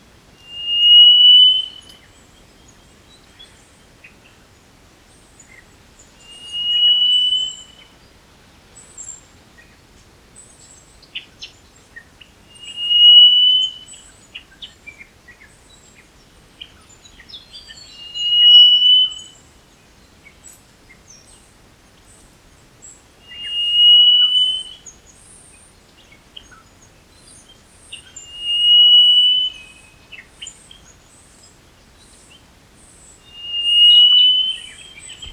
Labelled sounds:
Olive Whistler (Pachycephala olivacea)
- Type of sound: song
- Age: adult
- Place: Hereford Hall, Queanbeyan–Palerang Regional Council, New South Wales, Australia
- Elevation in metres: 1100
- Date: 2023-01-22 09:00
- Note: Making the "eeee" call repeatedly from Acacias in a regrowth habitat after logging. 2 individuals total and only one calling. Warm and sunny morning